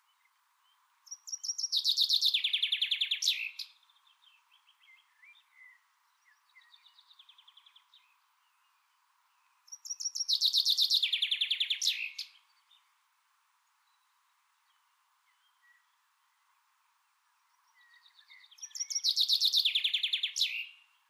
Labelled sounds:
Common Chaffinch (Fringilla coelebs)
- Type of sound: song
- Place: Oder-Spree (near Spreenhagen), Brandenburg, Germany
- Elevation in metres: 40
- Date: 2022-07-03 04:45